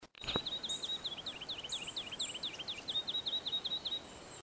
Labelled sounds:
Field Sparrow (Spizella pusilla)
- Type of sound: dawn song, song
- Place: Oxford, Lafayette County, Mississippi, United States
- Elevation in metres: 90
- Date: 2016-03-13 14:30
- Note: Grassland approximately 50m from forest edge. Mix of 1m tall grass, scattered hardwood saplings, and blackberry vines